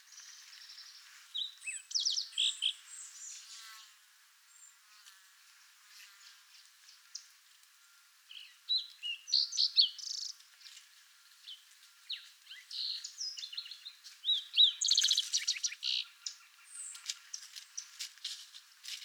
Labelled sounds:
Green-tailed Towhee (Pipilo chlorurus)
- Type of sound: song